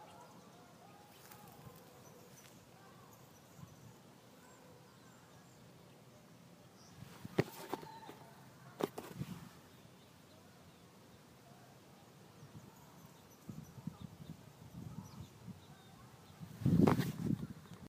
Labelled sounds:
Anna's Hummingbird (Calypte anna)
- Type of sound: call